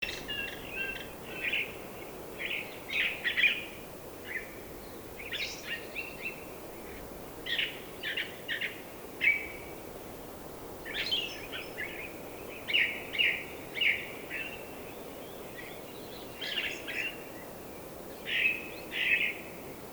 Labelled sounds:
Ring Ouzel (Turdus torquatus)
- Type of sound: song
- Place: Treschenu-Creyers, Drome, Rhone-Alpes, France
- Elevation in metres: 1600
- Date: 2013-06-04 07:00
- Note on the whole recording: micro nu